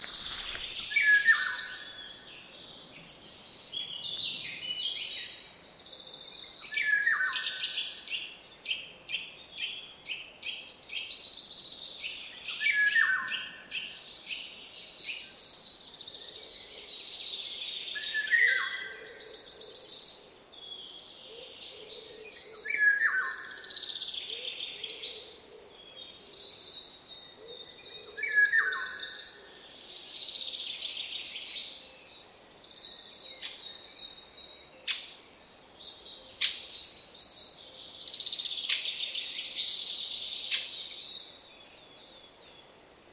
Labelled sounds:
Eurasian Golden Oriole (Oriolus oriolus)
- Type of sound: song
- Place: Vouillé, Vienne, Nouvelle-Aquitaine, France
- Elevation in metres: 140
- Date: 2017-05-01 08:00